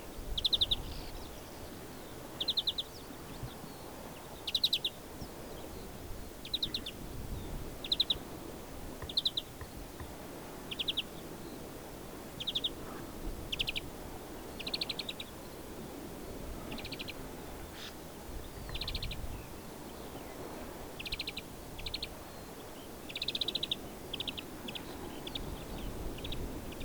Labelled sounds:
European Greenfinch (Chloris chloris)
- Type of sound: call
- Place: Gedser Odde, Gedser Point, most southern point of Scandinavia, Denmark
- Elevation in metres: 8
- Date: 2013-05-05 14:03
- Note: Pretty typical call series until ca. 00.146 - where after it gets higher pitched and faster a bit (stressing a bit) like a European serin